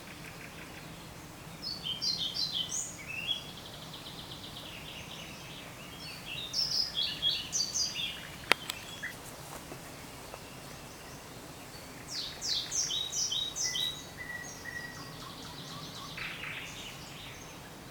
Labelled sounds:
European Pied Flycatcher (Ficedula hypoleuca)
- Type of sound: song